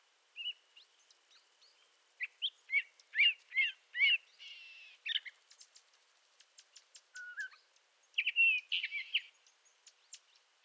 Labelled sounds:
Crissal Thrasher (Toxostoma crissale)
- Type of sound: song